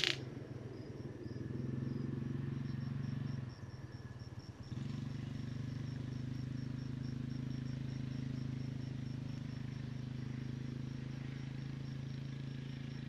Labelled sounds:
Greater Roadrunner (Geococcyx californianus)
- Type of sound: bill rattle